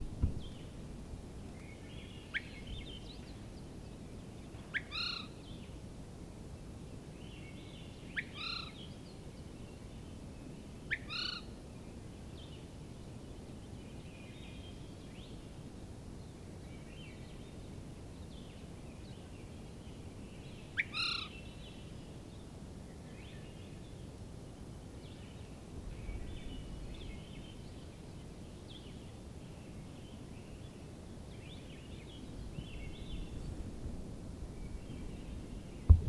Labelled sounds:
Swainson's Thrush (Catharus ustulatus)
- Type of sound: call
- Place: Bowman Lake GNP, Flathead County, Montana, United States
- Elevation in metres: 1200
- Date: 2016-06-17 20:21